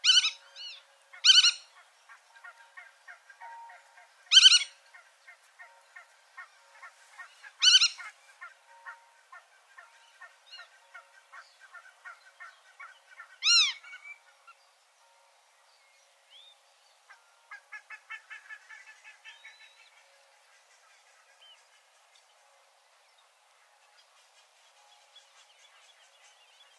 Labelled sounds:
Black-tailed Godwit (Limosa limosa)